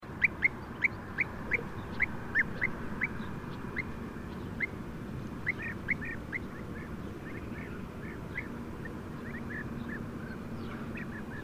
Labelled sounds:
European Bee-eater (Merops apiaster)
- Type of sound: flight call
- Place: Llacunes de Montral, Spain
- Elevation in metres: 240
- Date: 2016-08-22 09:50